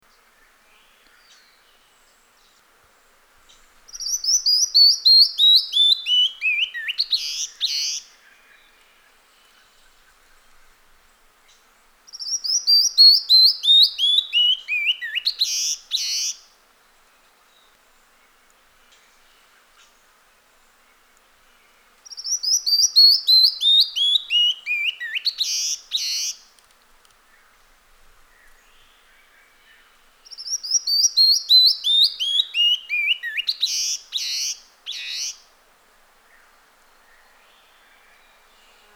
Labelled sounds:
Canyon Wren (Catherpes mexicanus)
- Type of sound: song
- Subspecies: mexicanus
- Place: High NE slope Volcan de Fuego, Jalisco, Mexico
- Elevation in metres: 2150
- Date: 2015-04-06 14:53